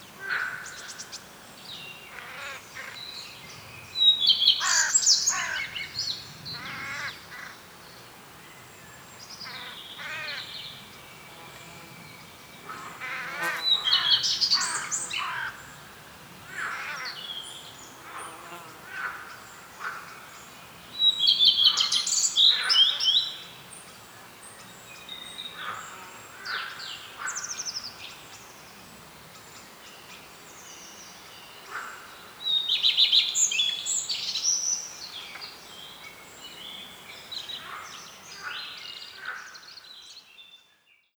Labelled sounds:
Common Redstart (Phoenicurus phoenicurus)
- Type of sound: song